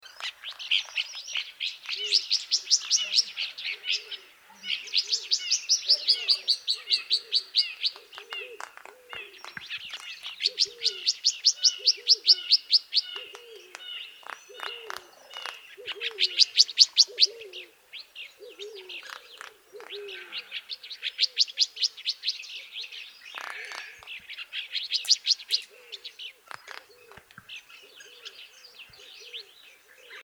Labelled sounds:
Green-backed Eremomela (Eremomela canescens)
- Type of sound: song?
- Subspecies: abyssinica
- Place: Simbo Beach Resort, Lake Langano, Oromia, Ethiopia
- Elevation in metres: 1600
- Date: 2015-12-24